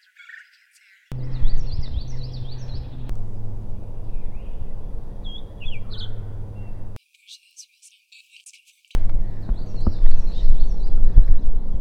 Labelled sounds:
Orchard Oriole (Icterus spurius)
- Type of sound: song